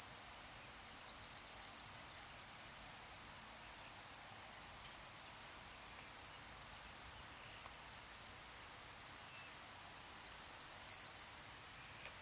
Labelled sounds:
Corn Bunting (Emberiza calandra)
- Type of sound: song
- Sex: male
- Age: adult
- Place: Herleville, Somme, Hauts-de-France, France
- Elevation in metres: 80
- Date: 2021-04-09 09:00